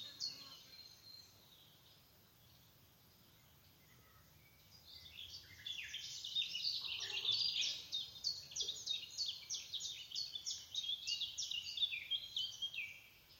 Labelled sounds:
Common Chiffchaff (Phylloscopus collybita)
- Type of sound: song